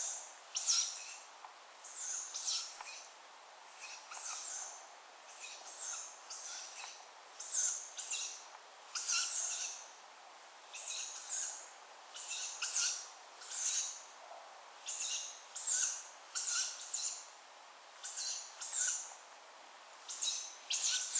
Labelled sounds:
Tawny Owl (Strix aluco)
- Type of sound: begging call